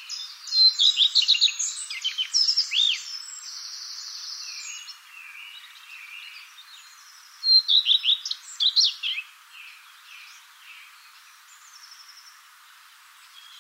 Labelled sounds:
Common Redstart (Phoenicurus phoenicurus)
- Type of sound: song